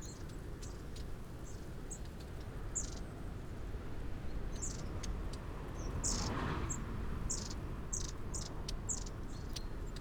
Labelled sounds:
Long-tailed Tit (Aegithalos caudatus)